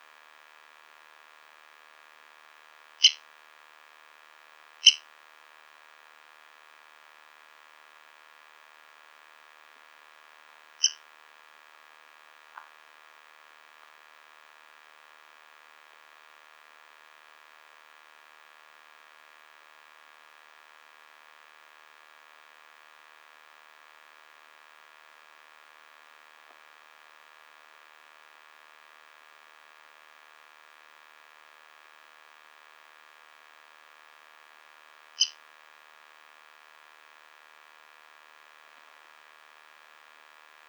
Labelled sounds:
Ladder-backed Woodpecker (Dryobates scalaris)
- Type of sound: call
- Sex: male
- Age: adult
- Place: Joshua Flats, Inyo County, California, United States
- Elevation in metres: 1800
- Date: 2021-01-02 12:30